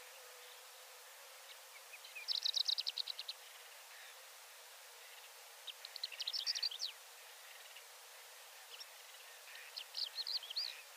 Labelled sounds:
Greater Short-toed Lark (Calandrella brachydactyla)
- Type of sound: call